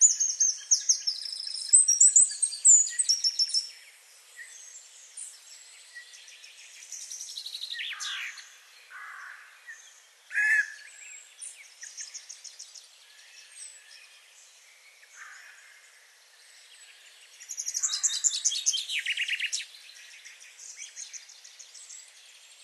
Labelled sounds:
Greater Spotted Eagle (Clanga clanga)
- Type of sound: call